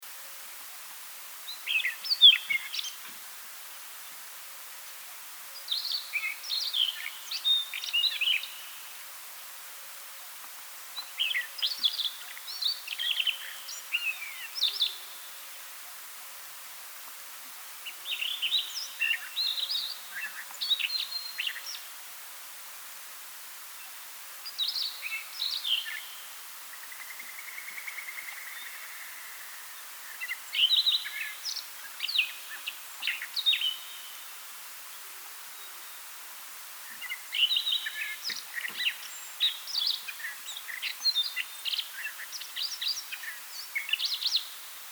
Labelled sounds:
Siberian Rubythroat (Calliope calliope)
- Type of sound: song
- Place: Mungunmorit, Töv (not exact location), Mongolia
- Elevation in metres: 1600
- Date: 2017-06-06 08:14
- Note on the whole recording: [not 100% certain of the ID.]